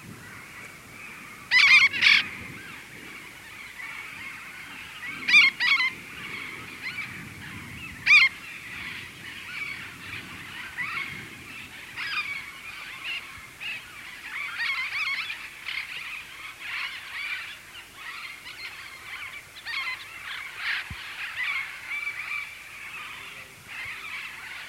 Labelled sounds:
Yellow-eared Parrot (Ognorhynchus icterotis)
- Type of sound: perched and flying birds at roost